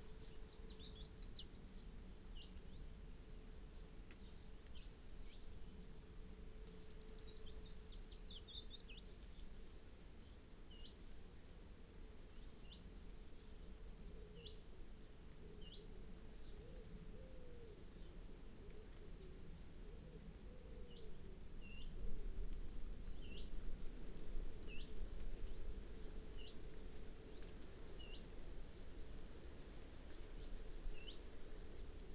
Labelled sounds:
Willow Warbler (Phylloscopus trochilus)